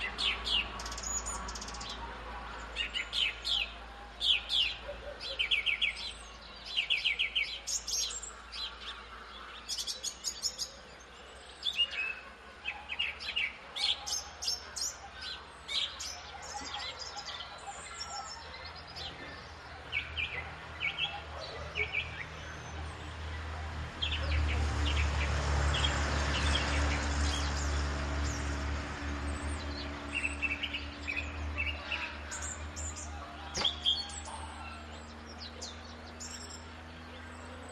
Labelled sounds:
Song Thrush (Turdus philomelos)
- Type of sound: song